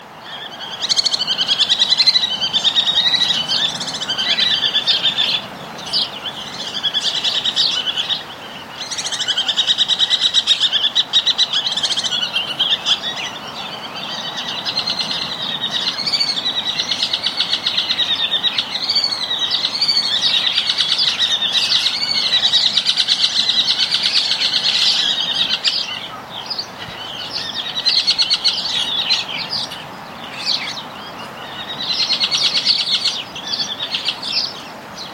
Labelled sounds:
Grey-headed Kingfisher (Halcyon leucocephala)
- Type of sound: song
- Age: juvenile
- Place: Praia, Praia, Cape Verde
- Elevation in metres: 90
- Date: 2013-03-13 06:00